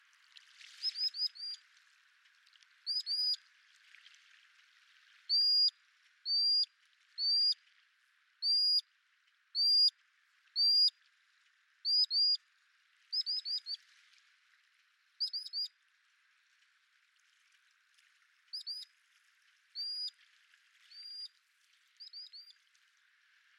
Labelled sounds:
Common Sandpiper (Actitis hypoleucos)
- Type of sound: call
- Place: Straumsbukta, Norway
- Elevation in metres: 20
- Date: 2016-06-02 11:30